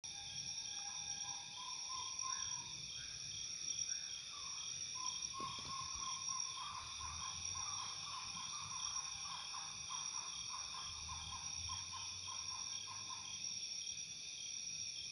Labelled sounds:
Jungle Owlet (Glaucidium radiatum)
- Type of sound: call
- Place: Thattekad Bird Sanctuary, India
- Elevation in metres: 50
- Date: 2015-09-12 06:00